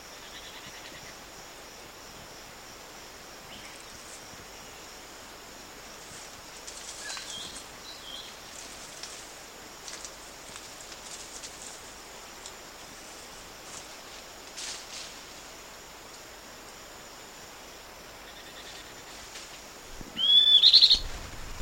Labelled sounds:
Spot-necked Babbler (Stachyris strialata)
- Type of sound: call